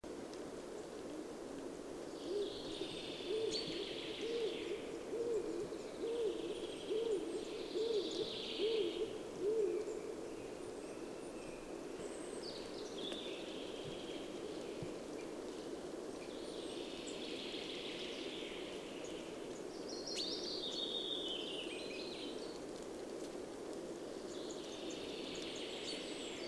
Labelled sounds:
Stock Dove (Columba oenas)
- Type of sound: song
- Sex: male
- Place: Leoncin, Poland
- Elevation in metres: 90
- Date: 2015-04-16 16:30
- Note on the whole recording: Natural sound level